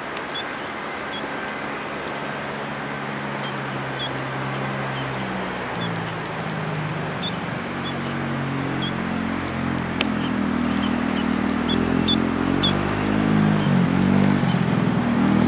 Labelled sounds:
Dunlin (Calidris alpina)